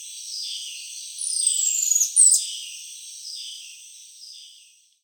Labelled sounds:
Band-tailed Barbthroat (Threnetes ruckeri)
- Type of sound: song
- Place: Barrigones, Provincia de Puntarenas, Costa Rica
- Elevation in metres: 40
- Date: 2022-04-25 16:30